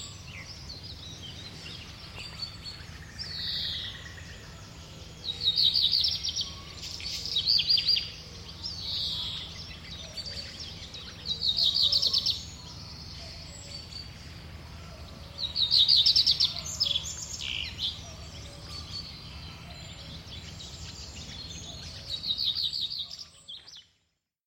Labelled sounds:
Common Redstart (Phoenicurus phoenicurus)
- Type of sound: song